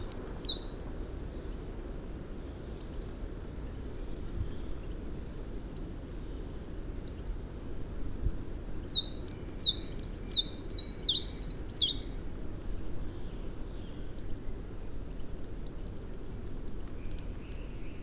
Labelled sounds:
Common Chiffchaff (Phylloscopus collybita)
- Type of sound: song